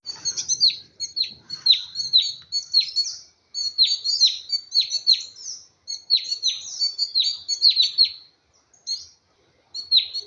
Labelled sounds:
Rufous-naped Tit (Periparus rufonuchalis)
- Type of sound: call
- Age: adult
- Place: Kinnaur (near Kalpa), Shimla Division, Himachal Pradesh, India
- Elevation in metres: 2800
- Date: 2023-06-02 07:00